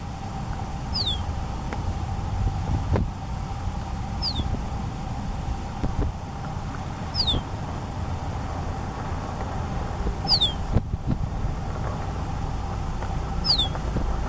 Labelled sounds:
Musk Duck (Biziura lobata)
- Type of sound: song
- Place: Point Wilson, Victoria, Australia
- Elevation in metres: 0
- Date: 2015-02-15 13:00
- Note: Male 'singing' by the side of a pond